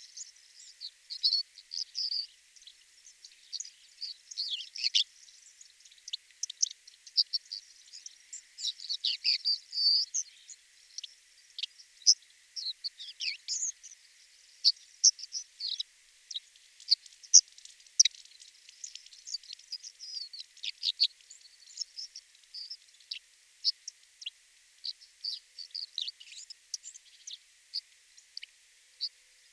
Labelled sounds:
Yellowhammer (Emberiza citrinella)
- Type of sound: song